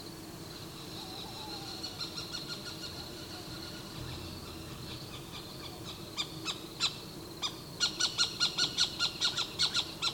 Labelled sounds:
Little Owl (Athene noctua)
- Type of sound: call
- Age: adult
- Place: Coudray, Mayenne, Pays de la Loire, France
- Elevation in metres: 70
- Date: 2021-06-04 23:00